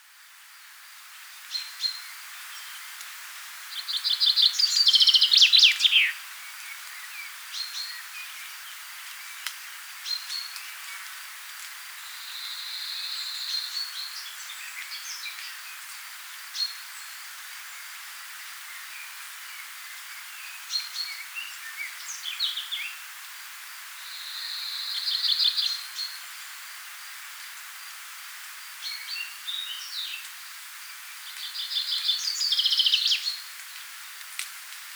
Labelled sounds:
Common Chaffinch (Fringilla coelebs)
- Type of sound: call, song
- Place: Ioannina (near Chionades), Epirus, Decentralized Administration of Epirus and Western Macedonia, Greece
- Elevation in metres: 1100
- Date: 2016-06-07 15:12